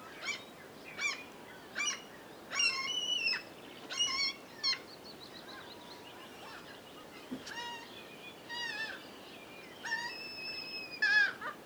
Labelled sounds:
Common Gull (Larus canus)